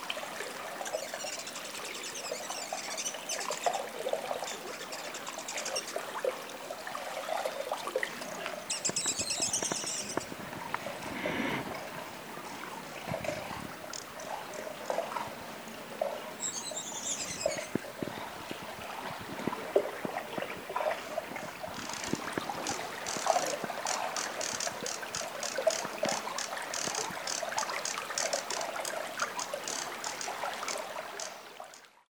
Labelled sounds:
Amazilia Hummingbird (Amazilis amazilia)